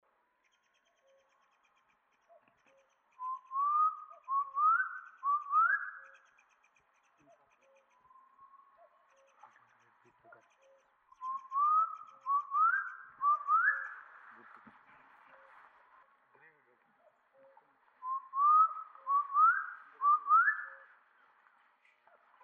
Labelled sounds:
Hill Partridge (Arborophila torqueola)
- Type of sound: song
- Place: Makku Math, Rudraprayag, Uttarakhand, India
- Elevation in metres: 1600
- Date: 2018-04-12 16:35